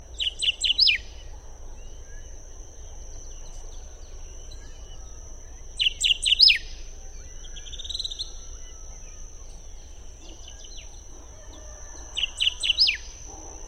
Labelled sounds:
Rusty Sparrow (Aimophila rufescens)
- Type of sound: song
- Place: Soteapan, Veracruz, Mexico
- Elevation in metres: 650
- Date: 2017-06-27 09:00